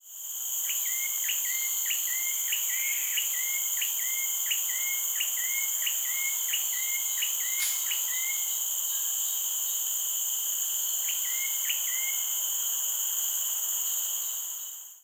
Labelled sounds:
Rufous-tailed Tailorbird (Orthotomus sericeus)
- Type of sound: song
- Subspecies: hesperius
- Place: Mount Pleasant, Singapore
- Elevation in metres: 30
- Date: 2021-07-15 08:30